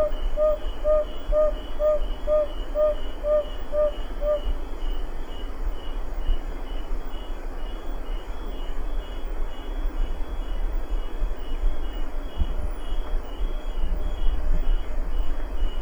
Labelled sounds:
Tawny-bellied Screech Owl (Megascops watsonii)
- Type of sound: song